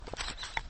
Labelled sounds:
Wood Sandpiper (Tringa glareola)
- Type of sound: flight call
- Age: adult
- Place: Gmina Spytkowice (near Spytkowice), Powiat wadowicki, Małopolskie, Poland
- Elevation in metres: 220
- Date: 2021-05-09 11:25
- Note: one bird from big group of migrating wood sandpipers